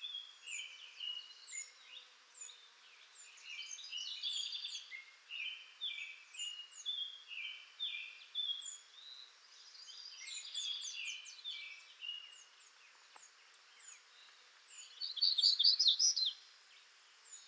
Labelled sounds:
Black-throated Grey Warbler (Setophaga nigrescens)
- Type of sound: song